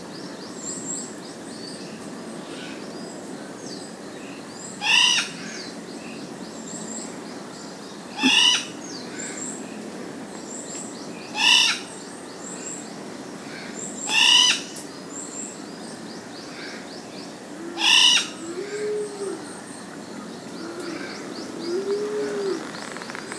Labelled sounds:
Lidth's Jay (Garrulus lidthi)
- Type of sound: call